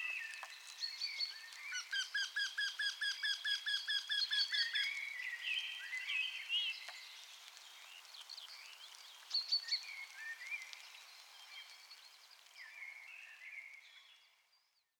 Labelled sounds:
Eurasian Wryneck (Jynx torquilla)
- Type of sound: song